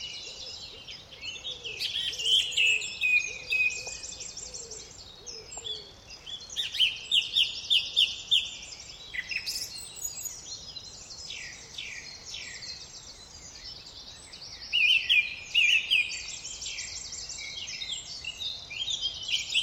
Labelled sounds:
Song Thrush (Turdus philomelos)
- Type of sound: song